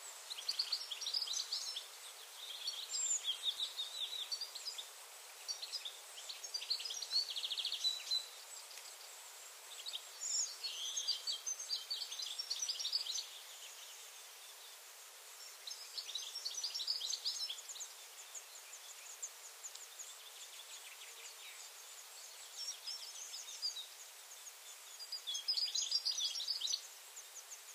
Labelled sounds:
European Goldfinch (Carduelis carduelis)